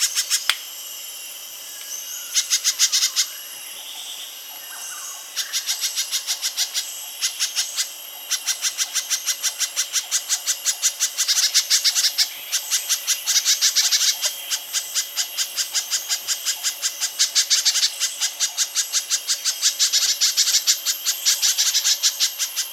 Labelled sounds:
Little Spiderhunter (Arachnothera longirostra)